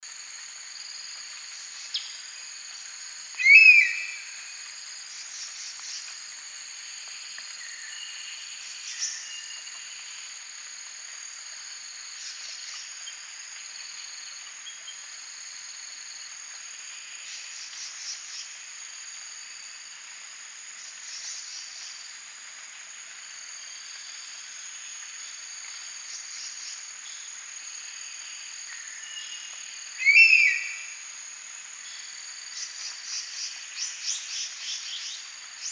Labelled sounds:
Crested Serpent Eagle (Spilornis cheela)
- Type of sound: call
- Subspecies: abbotti
- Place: Teupah Selatan, Kabupaten Simeulue, Aceh, Indonesia
- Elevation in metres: 60
- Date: 2019-09-01 07:06